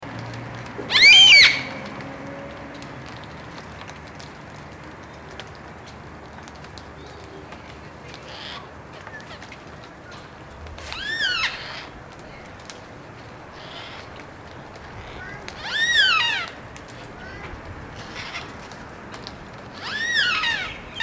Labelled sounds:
Yellow-tailed Black Cockatoo (Zanda funerea)
- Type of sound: call
- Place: Vincent Street (near Coburg), Moreland City, Victoria, Australia
- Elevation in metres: 60
- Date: 2021-07-13 16:30